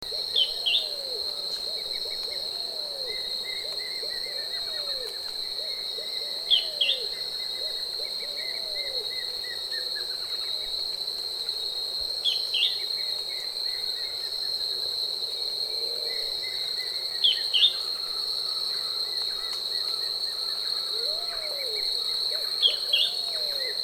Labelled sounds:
Ferruginous Antbird (Drymophila ferruginea)
- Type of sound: song
- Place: Anhembi, São Paulo, Brazil
- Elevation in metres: 460
- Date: 2016-12-20 07:00
- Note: FCF1851 - Fonoteca Casa da Floresta